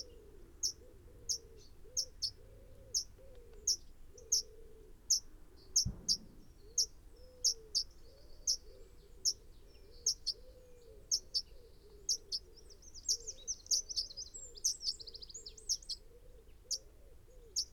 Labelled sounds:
Yellowhammer (Emberiza citrinella)
- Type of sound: call